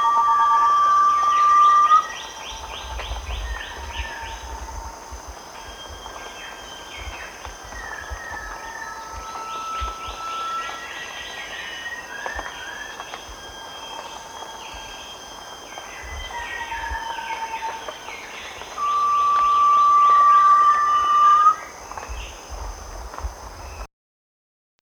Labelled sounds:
Black-crowned Pitta (Erythropitta ussheri)
- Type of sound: song